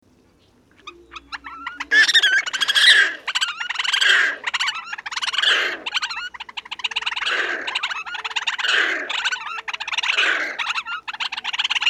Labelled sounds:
Black Crake (Zapornia flavirostra)
- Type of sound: call
- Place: Lake Awassa, Ethiopia
- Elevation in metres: 1700
- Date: 2015-01-09 07:00
- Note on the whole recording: duet in response to playback from a pair of birds moving in a cluster of reeds at the edge of the lake